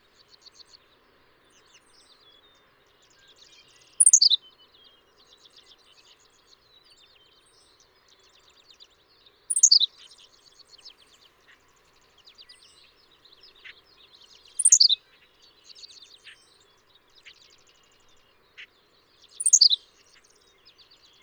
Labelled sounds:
Henslow's Sparrow (Centronyx henslowii)
- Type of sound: song